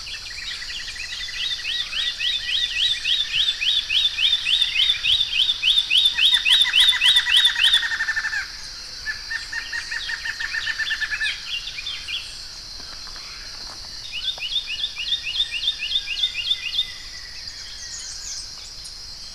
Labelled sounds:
Olivaceous Greenlet (Hylophilus olivaceus)
- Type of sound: song